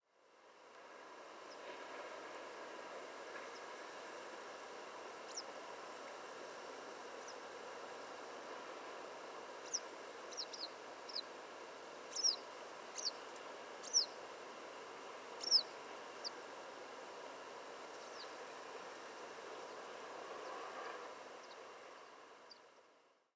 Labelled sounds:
Western Yellow Wagtail (Motacilla flava)
- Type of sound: call, flight call
- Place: Landsort, Nynäshamn Municipality, Stockholms län, Sweden
- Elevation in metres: 10
- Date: 2023-09-07 07:00